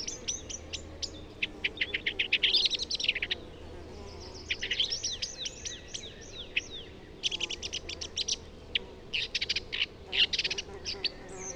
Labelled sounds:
Red-backed Shrike (Lanius collurio)
- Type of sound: song